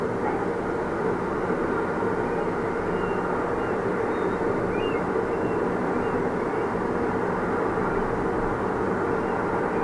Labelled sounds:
Eurasian Stone-curlew (Burhinus oedicnemus)
- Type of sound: nocturnal flight call
- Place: Grabels, Hérault, Occitanie, France
- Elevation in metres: 100
- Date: 2021-03-05 21:30
- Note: Une idée pour cet enregistrement ?